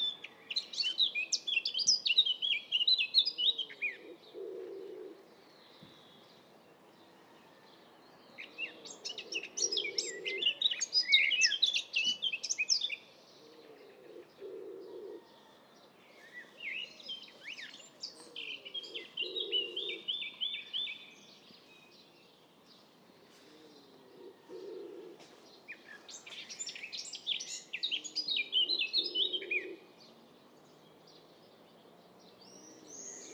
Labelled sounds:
Eurasian Blackcap (Sylvia atricapilla)
- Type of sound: song